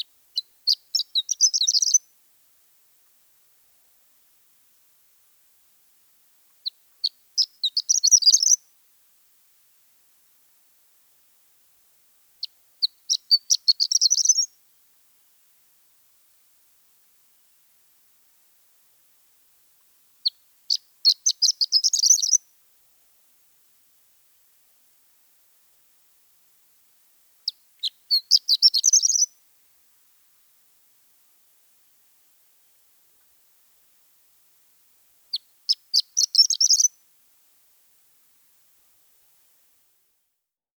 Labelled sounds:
Horned Lark (Eremophila alpestris)
- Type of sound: song